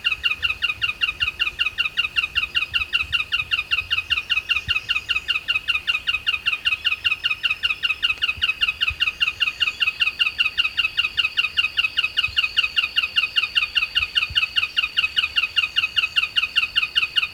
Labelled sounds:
El Oro Tapaculo (Scytalopus robbinsi)
- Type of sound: song